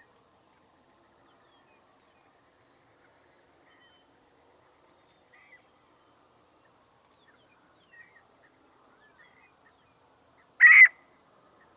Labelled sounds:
Scaled Quail (Callipepla squamata)